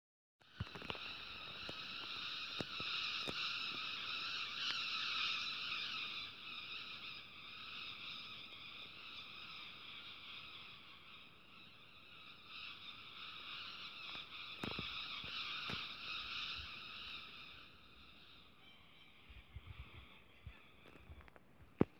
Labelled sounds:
Fuertes's Parrot (Hapalopsittaca fuertesi)
- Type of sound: flight call
- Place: RNA Fuertesi, near Cajamarca, Tolima, Colombia
- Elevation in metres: 3200
- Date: 2016-07-02 09:30